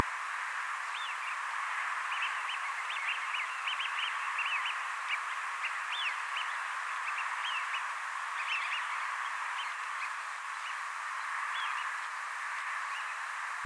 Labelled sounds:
Eurasian Wigeon (Mareca penelope)
- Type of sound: flight call
- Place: Maarn, Utrechtse Heuvelrug, Utrecht, Netherlands
- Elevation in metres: 10
- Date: 2019-03-18 21:00